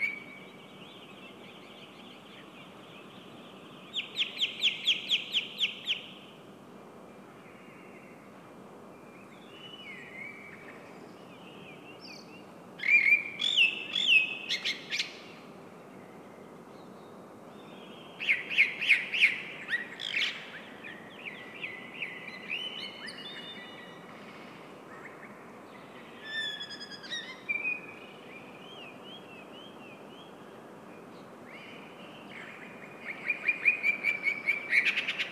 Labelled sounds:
Chinese Blackbird (Turdus mandarinus)